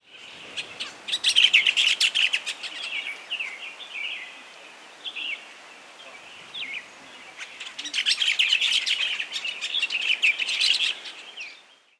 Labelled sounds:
Mauritius Bulbul (Hypsipetes olivaceus)
- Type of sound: call
- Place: Alexandra Falls, Black River Gorges National Park, Savanne District, Mauritius
- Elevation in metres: 650
- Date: 2017-10-04 15:45
- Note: High-pass filtered (1000HZ, 6dB)